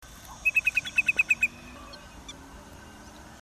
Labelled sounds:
Eurasian Whimbrel (Numenius phaeopus)
- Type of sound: call
- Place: Paul de Lagos, Lagos, Faro, Portugal
- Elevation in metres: 30
- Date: 2019-08-27 19:44